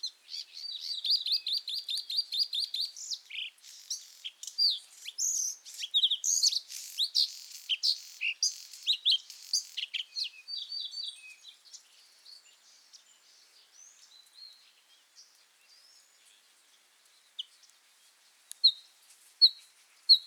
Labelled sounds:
Bluethroat (Luscinia svecica)
- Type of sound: song